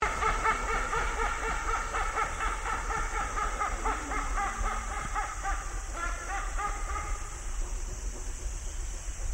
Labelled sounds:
Blyth's Hornbill (Rhyticeros plicatus)
- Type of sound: call
- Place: Mile 38, Freeport, Mimika, Papua, Indonesia
- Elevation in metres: 130
- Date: 1997-01-26 08:00